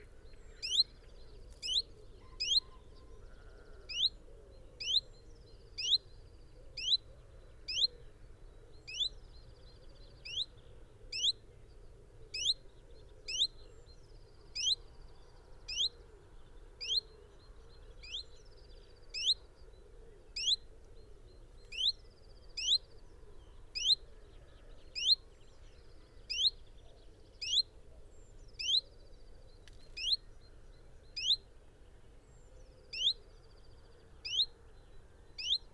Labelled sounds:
Common Chiffchaff (Phylloscopus collybita)
- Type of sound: call